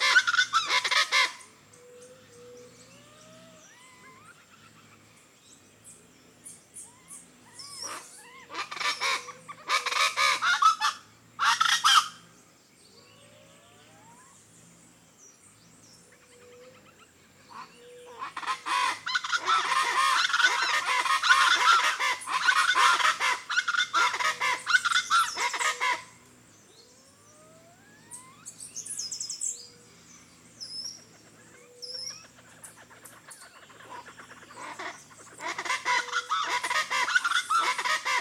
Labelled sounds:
Rufous-vented Chachalaca (Ortalis ruficauda)
- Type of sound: call